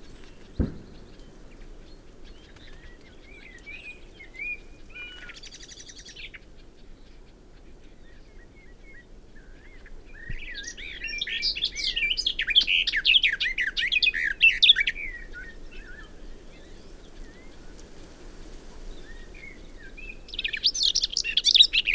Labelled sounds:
Garden Warbler (Sylvia borin)
- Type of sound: song